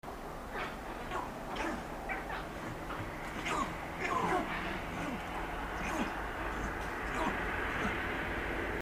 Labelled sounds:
Northern Bald Ibis (Geronticus eremita)
- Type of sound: call
- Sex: female, male
- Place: frontera, cádiz, andalucía, Spain
- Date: 2017-03-01